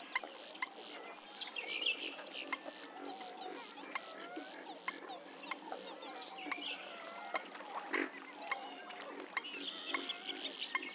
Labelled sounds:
Purple Gallinule (Porphyrio martinica)